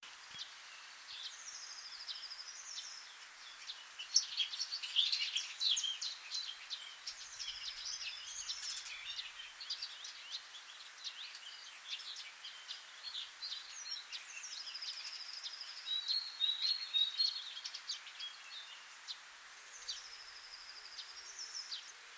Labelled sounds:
Lesser Whitethroat (Curruca curruca)
- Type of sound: subsong
- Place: Lublin, Lublin County, Lublin Voivodeship, Poland
- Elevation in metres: 200
- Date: 2014-04-13 09:30